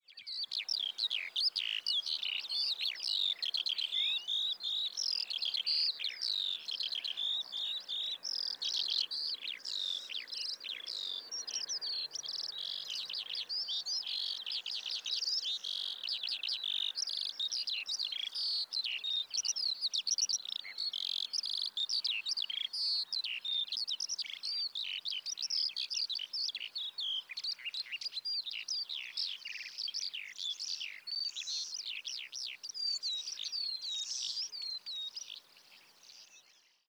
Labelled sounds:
Eurasian Skylark (Alauda arvensis)
- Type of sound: song
- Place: Bessaparski Hills, Pazardzhik, Bulgaria
- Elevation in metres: 260
- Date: 2022-05-05 08:16